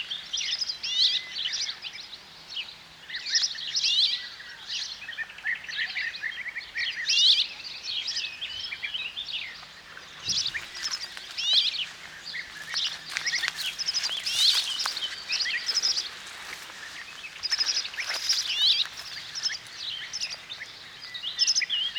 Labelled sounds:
Rock Sparrow (Petronia petronia)
- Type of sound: call, song
- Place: Arrondissement de Montpellier (near Loupian), Hérault, Occitanie, France
- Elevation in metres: 10
- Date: 2023-05-29 10:00